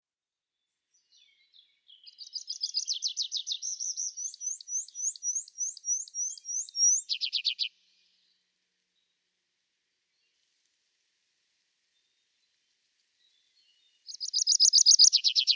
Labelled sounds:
Tree Pipit (Anthus trivialis)
- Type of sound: song
- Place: Heidebos, Moerbeke, Oost-Vlaanderen, Belgium
- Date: 2007-05-01 10:15